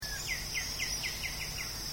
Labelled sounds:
White-winged Becard (Pachyramphus polychopterus)
- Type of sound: song
- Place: Parque do Zizo, Sao Paulo State, Brazil
- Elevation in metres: 630
- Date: 2005-11-22 10:20